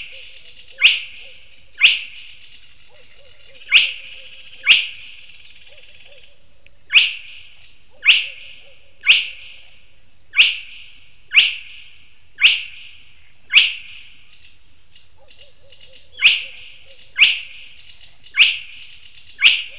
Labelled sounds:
Spotted Crake (Porzana porzana)
- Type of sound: song